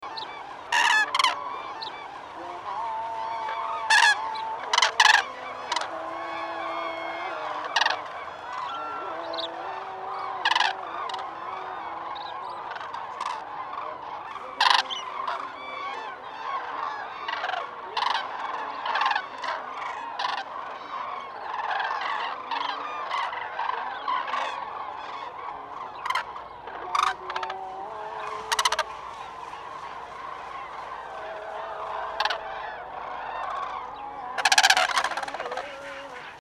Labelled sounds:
Common Crane (Grus grus)
- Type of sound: call
- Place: Lake Chelekleka, Ethiopia
- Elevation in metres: 1900
- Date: 2015-01-11 07:10
- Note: calls from a couple of different small groups of birds flying away from a large communal roost, after most of the birds had already departed